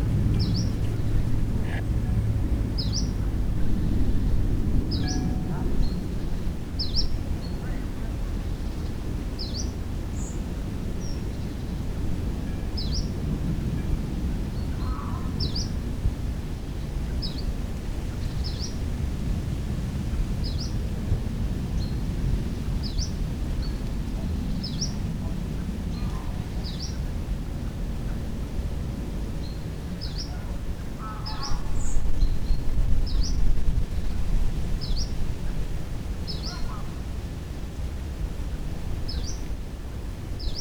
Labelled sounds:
Hume's Leaf Warbler (Phylloscopus humei)
- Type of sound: call